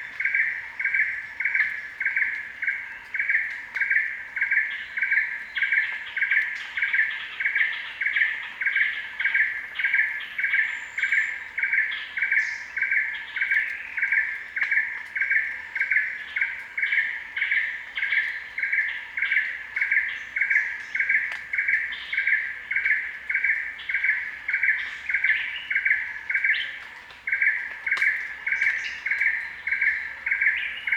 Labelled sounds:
Blue-eared Barbet (Psilopogon duvaucelii)
- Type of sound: song